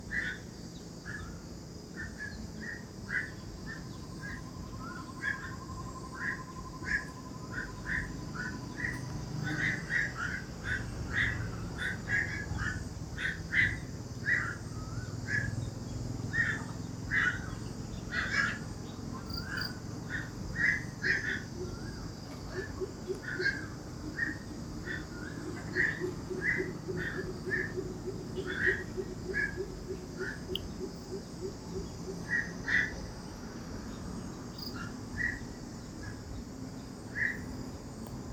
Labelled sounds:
Black-crowned Night Heron (Nycticorax nycticorax)
- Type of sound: flight call
- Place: Lampang, Mueang Lampang District, Lampang, Thailand
- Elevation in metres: 240
- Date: 2022-04-17 18:30